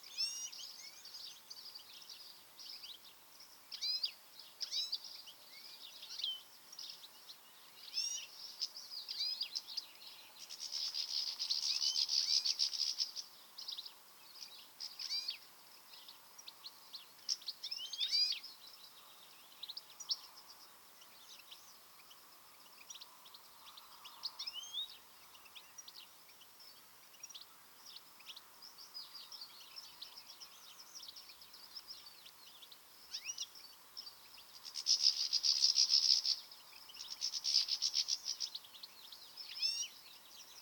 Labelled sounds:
European Goldfinch (Carduelis carduelis)
- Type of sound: song